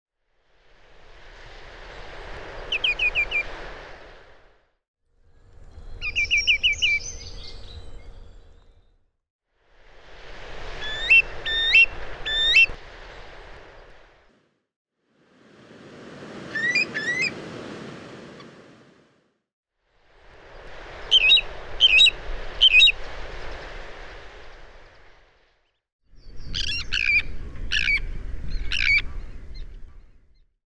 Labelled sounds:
Song Thrush (Turdus philomelos)
- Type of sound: imitation, song
- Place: Ireland (near Ballymacoda), Cork, County Cork, Ireland
- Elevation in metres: 70
- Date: 2021-04-21 09:00
- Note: A mimetic compilation from a song thrush. The mimicry from a single song thrush has been isolated and pasted as one track. In each case of mimicry, calls from a genuine bird follow. All recordings were made by the author - Irish Wildlife Sounds